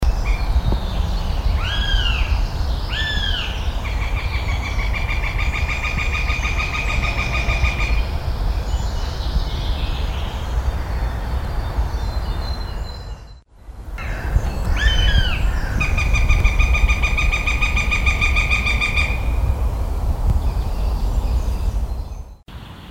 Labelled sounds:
Northern Goshawk (Accipiter gentilis)
- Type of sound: calls
- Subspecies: gentilis
- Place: Bernstorffsparken, Denmark
- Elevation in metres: 30
- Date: 2023-04-29 07:43